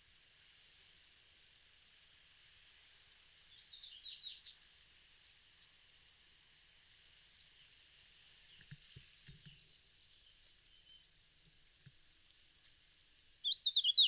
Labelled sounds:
Mangrove Warbler (Setophaga petechia)
- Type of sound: song